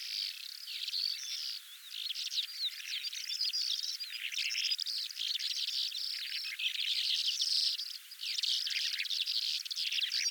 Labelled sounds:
Calandra Lark (Melanocorypha calandra)